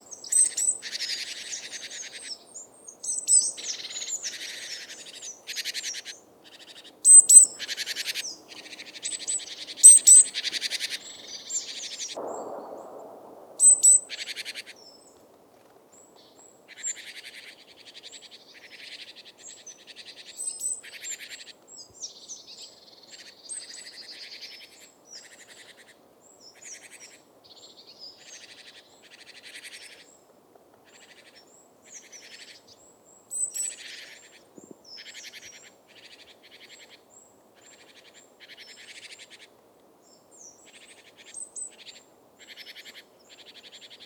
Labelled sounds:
Great Tit (Parus major)
- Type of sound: call
- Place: Augsburg, Siebentischwald, (EHW), Germany
- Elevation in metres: 490
- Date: 2013-01-07 10:00